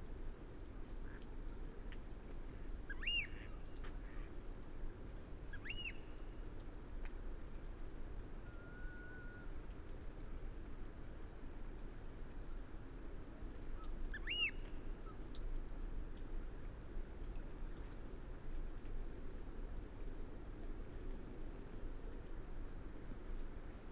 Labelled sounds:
Eurasian Curlew (Numenius arquata)